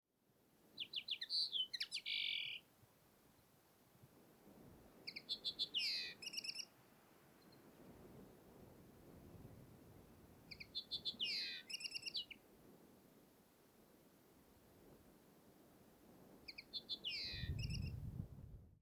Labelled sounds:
Common Linnet (Linaria cannabina)
- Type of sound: song
- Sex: male
- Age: adult
- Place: Hernar, Øygarden, Vestland, Norway
- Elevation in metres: 20
- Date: 2021-05-11 18:00